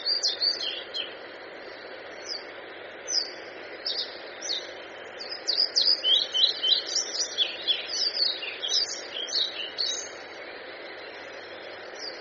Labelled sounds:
European Pied Flycatcher (Ficedula hypoleuca)
- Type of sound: song